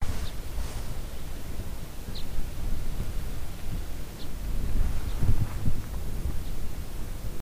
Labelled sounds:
Lesser Redpoll (Acanthis cabaret)
- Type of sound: flight call
- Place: Gmina Secemin (near Koniecpol), częstochowski, śląskie, Poland
- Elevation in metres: 240
- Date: 2019-11-03 08:30